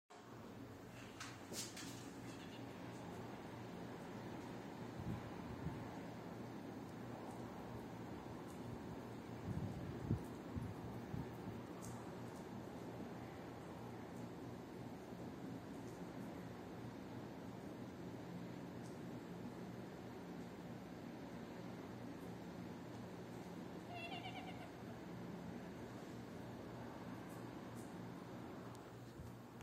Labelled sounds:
Lesser Nighthawk (Chordeiles acutipennis)
- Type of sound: nocturnal flight call
- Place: Vista Alegre Norte Park (near Mérida), Mérida Municipality, Yucatán, Mexico
- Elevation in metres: 10
- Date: 2022-04-07 01:30